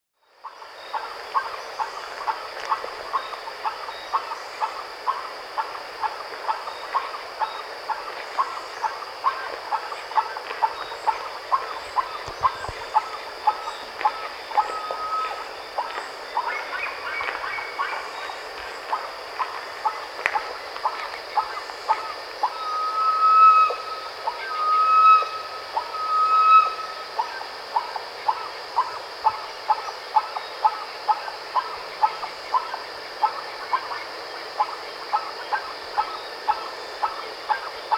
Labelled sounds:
Cauca Guan (Penelope perspicax)
- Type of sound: call
- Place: Bosque Bremen, Quindio, Colombia
- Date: 2010-01-02 18:00